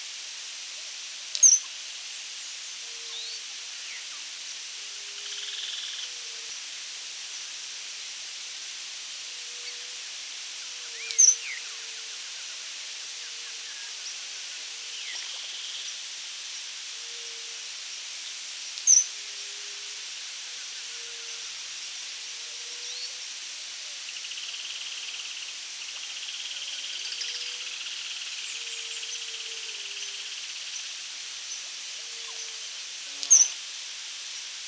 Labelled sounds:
White-headed Marsh Tyrant (Arundinicola leucocephala)
- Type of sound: song
- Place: Rio Araguaia, Parque Estadual do Cantão, Pium, Tocantins, Brazil
- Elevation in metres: 160
- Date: 2000-01-15 6:45
- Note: DCB 299-1